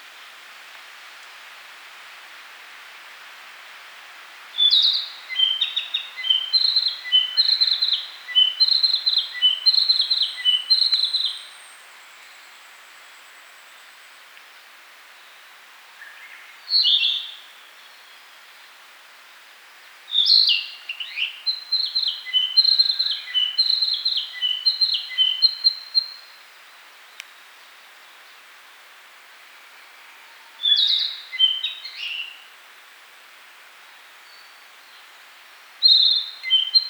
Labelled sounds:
Narcissus Flycatcher (Ficedula narcissina)
- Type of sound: song
- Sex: male
- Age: adult
- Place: Suburbs of Sapporo, Hokkaido, Japan
- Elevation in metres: 40
- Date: 2023-05-21 04:55